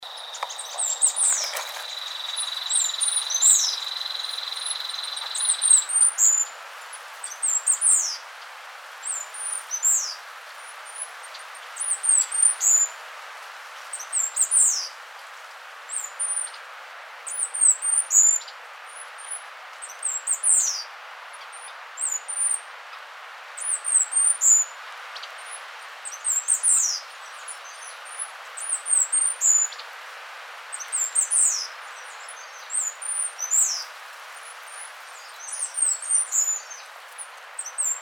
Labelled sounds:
White-browed Brushfinch (Arremon torquatus)
- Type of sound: song
- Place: 'Siberia' NE of Empalme, Santa Cruz dept., Bolivia
- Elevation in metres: 2600
- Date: 2009-09-17 15:30
- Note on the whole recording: Response to additional playback from the same bird as in XC149666, low in gully with dense humid vegetation in cloud forest